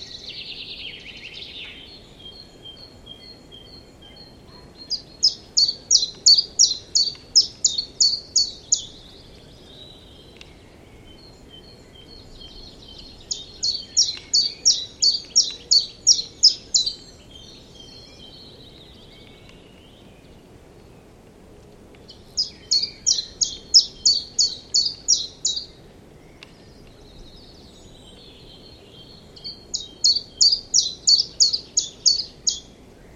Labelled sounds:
Common Chiffchaff (Phylloscopus collybita)
- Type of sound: song